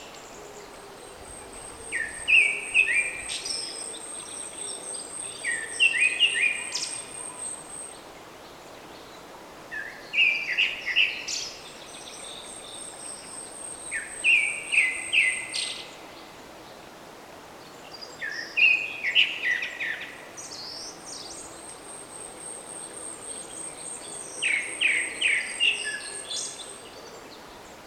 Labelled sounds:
Grey-backed Thrush (Turdus hortulorum)
- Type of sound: song